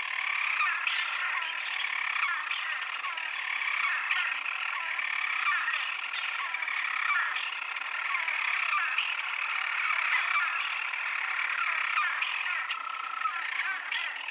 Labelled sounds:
European Storm Petrel (Hydrobates pelagicus)
- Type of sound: song